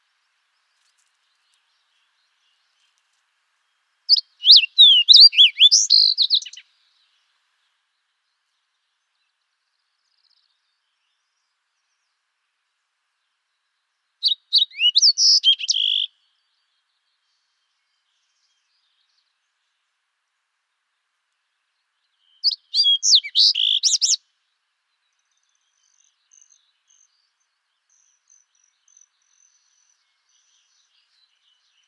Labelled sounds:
Slate-colored Fox Sparrow (Passerella schistacea)
- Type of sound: song